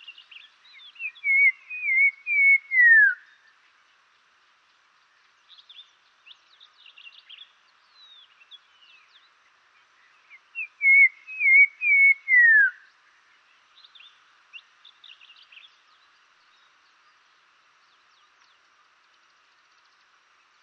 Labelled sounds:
Black-crowned Tchagra (Tchagra senegalus)
- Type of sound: song